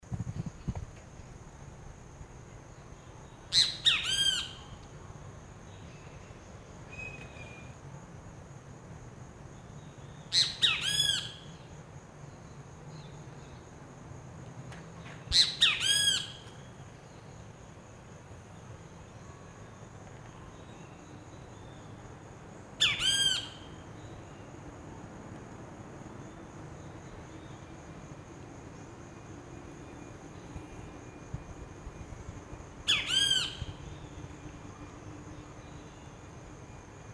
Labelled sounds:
Great Kiskadee (Pitangus sulphuratus)
- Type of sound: call
- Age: adult
- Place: São Paulo, São Paulo, São Paulo, Brazil
- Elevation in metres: 800
- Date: 2021-01-23 14:00
- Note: Time between first and second call shortened by 5 secs. Recording equipment: iPhone 6x with external Shure MV5 microphone, SpectrumView app